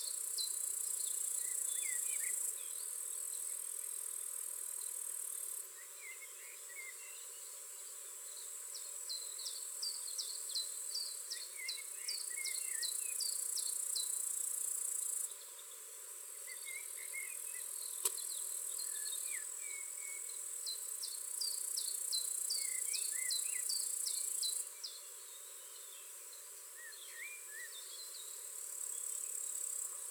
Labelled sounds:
Common Chiffchaff (Phylloscopus collybita)